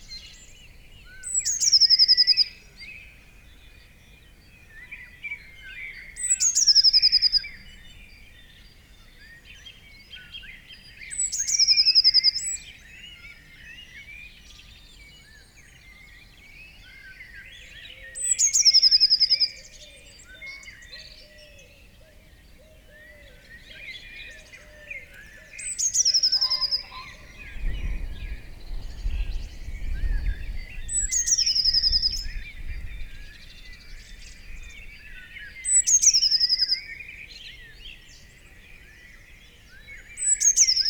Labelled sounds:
Eurasian Blue Tit (Cyanistes caeruleus)
- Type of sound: call